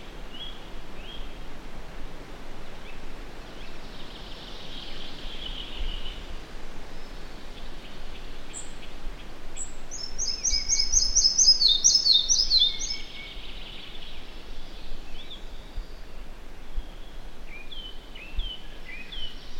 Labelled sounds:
Red-breasted Flycatcher (Ficedula parva)
- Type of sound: song